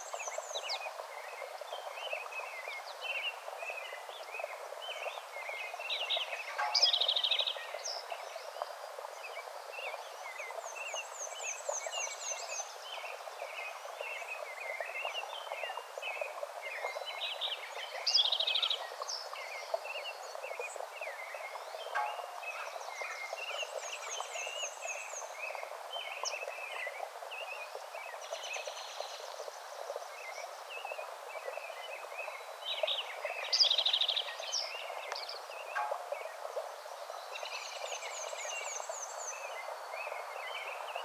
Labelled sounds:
Lincoln's Sparrow (Melospiza lincolnii)
- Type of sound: song